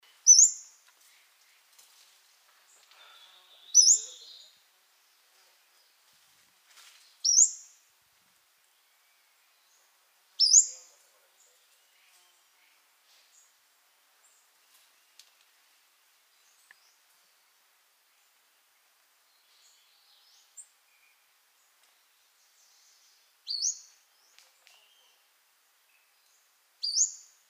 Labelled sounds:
Pacific-slope Flycatcher (Empidonax difficilis)
- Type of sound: call
- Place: REMM-- El Chalate Grande, Sonora, MX, Mexico
- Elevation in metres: 700
- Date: 2014-12-14 09:27